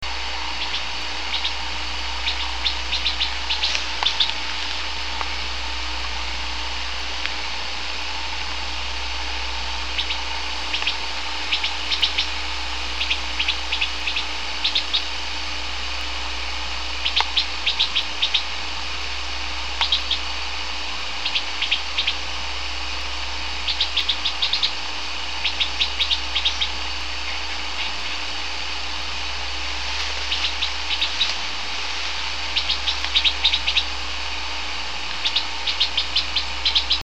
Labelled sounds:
Forbes's Blackbird (Anumara forbesi)
- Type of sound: call
- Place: Usina Trapiche, Mata das Cobras, Sirinhaém, Pernambuco, Brazil
- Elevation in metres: 0
- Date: 2007-01-28 9:30